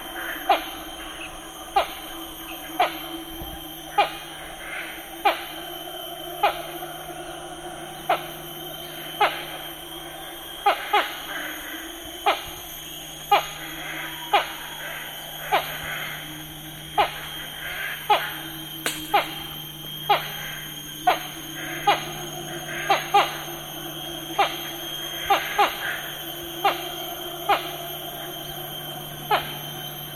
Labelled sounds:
Wrinkled Hornbill (Rhabdotorrhinus corrugatus)
- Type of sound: call